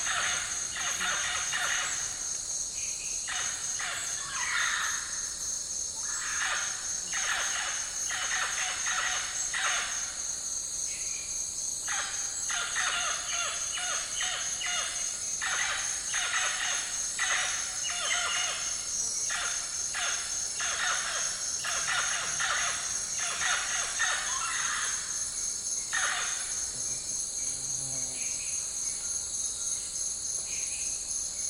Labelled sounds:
Southern Mealy Amazon (Amazona farinosa)